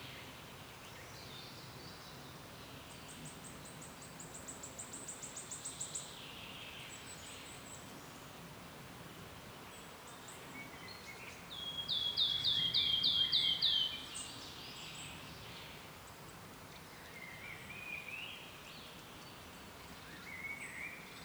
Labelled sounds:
Wood Warbler (Phylloscopus sibilatrix)
- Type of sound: song